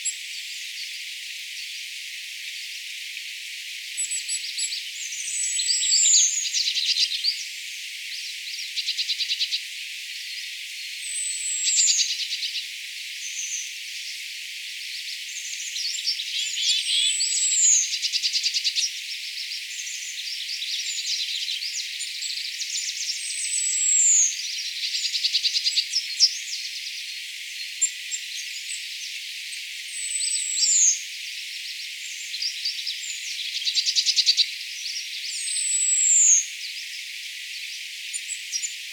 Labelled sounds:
Willow Tit (Poecile montanus)